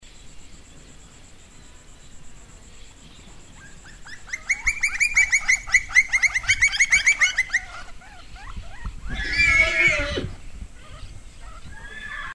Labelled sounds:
Campo Flicker (Colaptes campestris)
- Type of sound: call
- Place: Estancia El Estero, Alejandra, Ruta 1, Santa Fe, Argentina
- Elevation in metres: 40
- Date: 2012-03-03